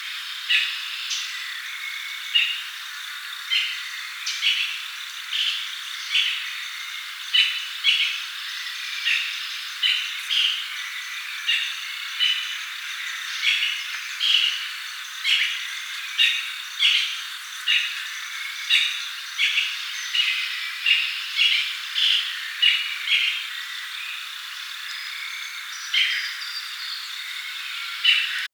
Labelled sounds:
Yellow-streaked Greenbul (Phyllastrephus flavostriatus)
- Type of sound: call
- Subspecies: uzungwensis
- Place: Vikongwa camp and general area, Ndundulu, Udzungwa Mts, Tanzania
- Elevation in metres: 1370
- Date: 2018-11-02 07:53
- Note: Volume increase and very aggressive low pass filter applied using Audacity. Two individuals (or possible three)